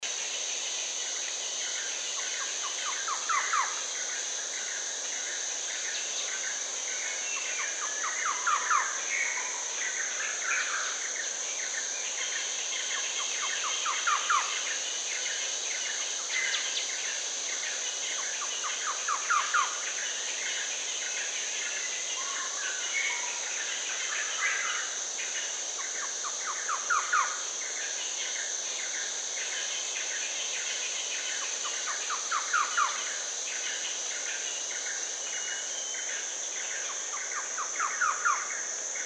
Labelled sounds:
Orange-breasted Trogon (Harpactes oreskios)
- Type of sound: song
- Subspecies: stellae
- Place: Cát Tiên National Park, Tân Phú, Dong Nai, Vietnam
- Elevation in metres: 140
- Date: 2014-03-14 09:29